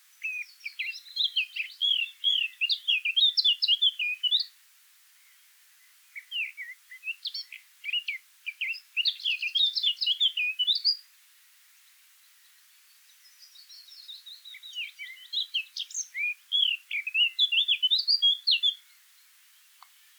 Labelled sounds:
Eurasian Blackcap (Sylvia atricapilla)
- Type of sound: song
- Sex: male
- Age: adult
- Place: Gmina Stary Sącz (near Stary Sącz), nowosądecki, Małopolskie, Poland
- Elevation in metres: 300
- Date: 2020-06-14 07:30